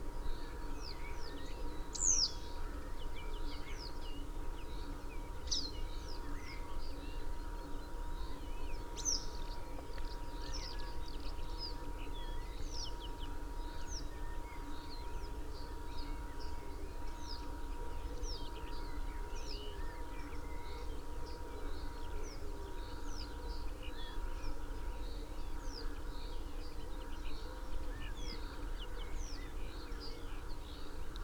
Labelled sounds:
Western Yellow Wagtail (Motacilla flava)
- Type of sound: call